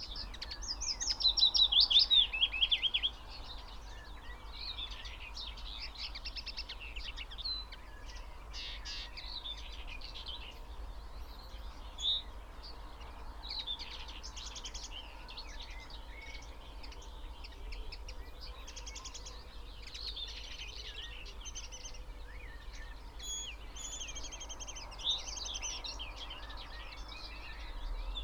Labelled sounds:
Willow Warbler (Phylloscopus trochilus)
- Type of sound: song